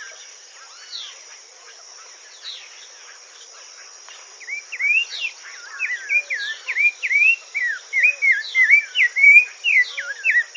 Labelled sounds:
Rufous-bellied Thrush (Turdus rufiventris)
- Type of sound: song